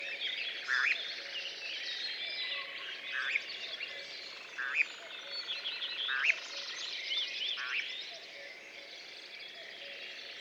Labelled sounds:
European Nightjar (Caprimulgus europaeus)
- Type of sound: flight call
- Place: Forêt Domaniale des Trois Pignons (near Arbonne-la-Forêt), Seine-et-Marne, Île-de-France, France
- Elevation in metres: 70
- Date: 2020-05-12 06:00